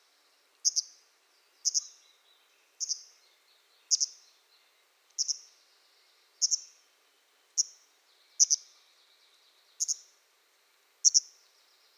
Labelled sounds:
Arctic Warbler (Phylloscopus borealis)
- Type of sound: call